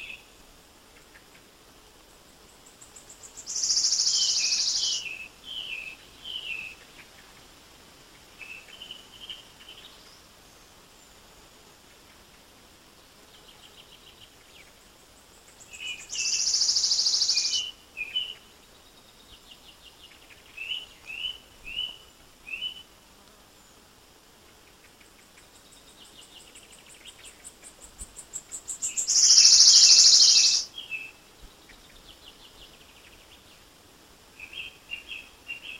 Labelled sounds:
Wood Warbler (Phylloscopus sibilatrix)